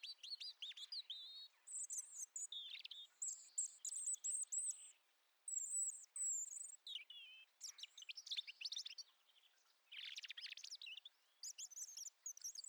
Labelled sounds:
European Robin (Erithacus rubecula)